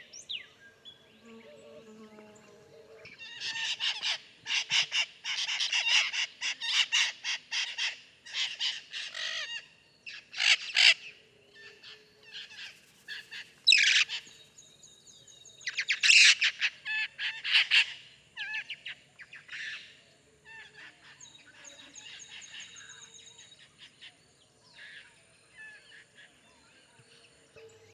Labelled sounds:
White-fronted Amazon (Amazona albifrons)
- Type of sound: call